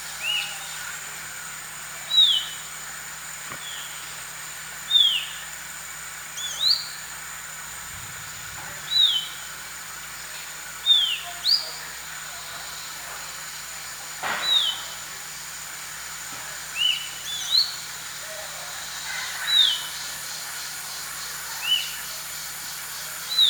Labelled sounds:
Epaulet Oriole (Icterus cayanensis)
- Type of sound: call